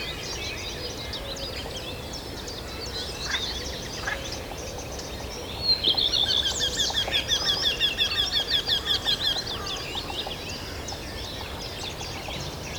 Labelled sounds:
Eurasian Wryneck (Jynx torquilla)
- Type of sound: song